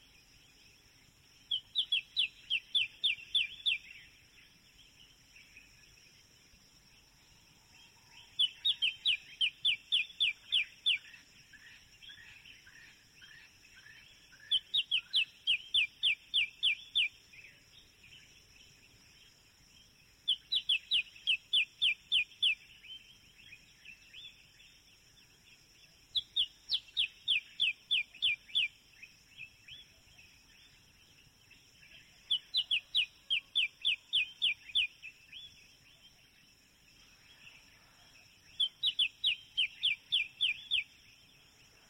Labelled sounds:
Splendid Sunbird (Cinnyris coccinigastrus)
- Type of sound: song
- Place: Lower Hill, University of Ghana, Legon, Ghana
- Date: 1974-10-27